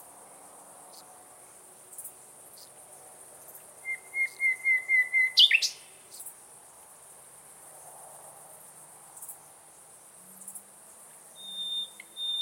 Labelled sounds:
Common Nightingale (Luscinia megarhynchos)
- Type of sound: song